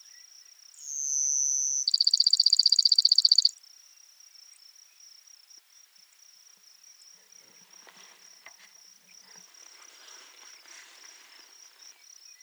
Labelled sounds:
Brewer's Sparrow (Spizella breweri)
- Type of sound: song